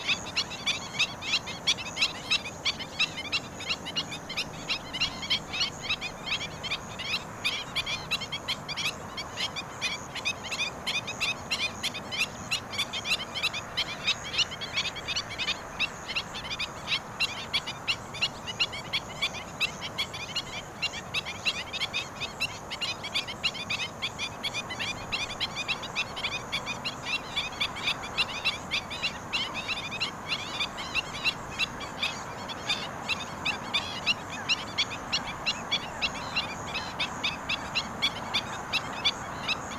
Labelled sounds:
Black-winged Stilt (Himantopus himantopus)
- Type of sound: alarm call
- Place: Oroklini, Larnaca, Cyprus
- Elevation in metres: 0
- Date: 2011-07-08 20:00
- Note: Unmodified. At Lake Oroklini